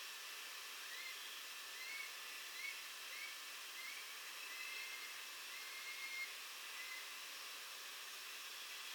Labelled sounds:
Eurasian Stone-curlew (Burhinus oedicnemus)
- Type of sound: nocturnal flight call
- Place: Plaça Vila VNG - Catalunya, Spain
- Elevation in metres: 20
- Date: 2022-04-28 00:19